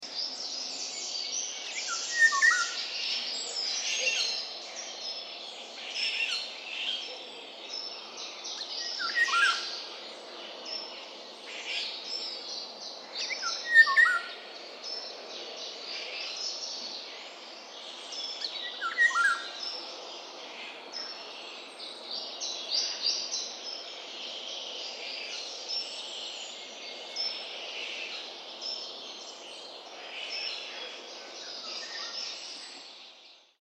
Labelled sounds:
Eurasian Golden Oriole (Oriolus oriolus)
- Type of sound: song
- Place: Ribeiras do Támega, Tamaguelos, Oímbra, Galicia, Spain
- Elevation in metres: 360
- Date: 2022-05-14 08:30
- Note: Singing in the poplar groves in the riverside